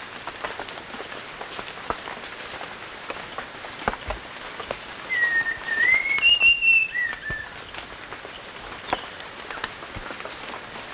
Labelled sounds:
Spot-winged Thrush (Geokichla spiloptera)
- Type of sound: song